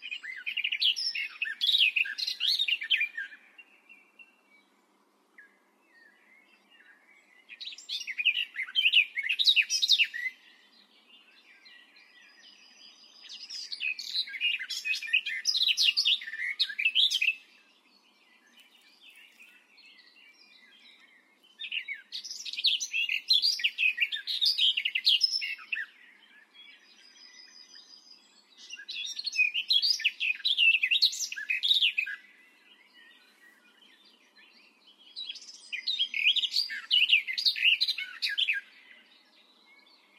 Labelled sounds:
Garden Warbler (Sylvia borin)
- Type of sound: song